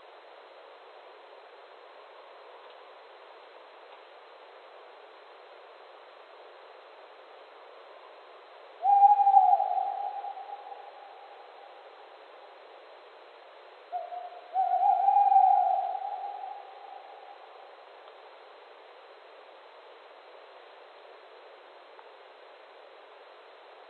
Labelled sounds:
Tawny Owl (Strix aluco)
- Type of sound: song